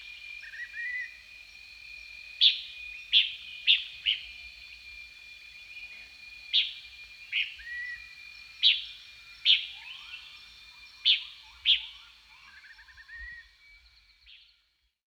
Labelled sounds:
Abbott's Babbler (Malacocincla abbotti)
- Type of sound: call